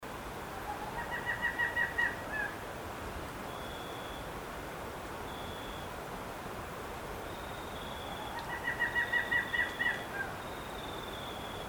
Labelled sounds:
Koepcke's Screech Owl (Megascops koepckeae)
- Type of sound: song
- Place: Bosque Cachil, Peru
- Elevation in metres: 2500
- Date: 2010-07-20 18:52